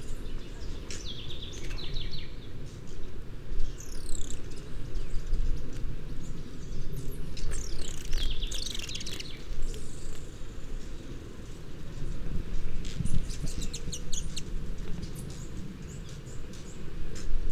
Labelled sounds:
Ruby-topaz Hummingbird (Chrysolampis mosquitus)